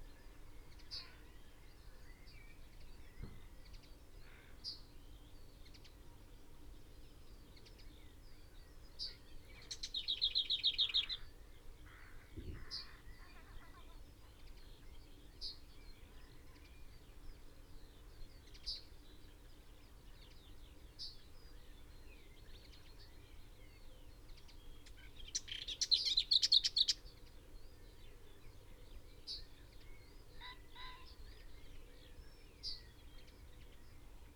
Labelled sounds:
Lesser Whitethroat (Curruca curruca)
- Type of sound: song